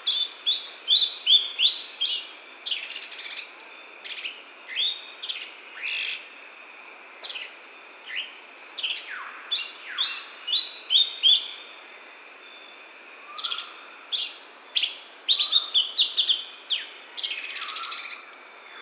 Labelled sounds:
Moustached Babbler (Malacopteron magnirostre)
- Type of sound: song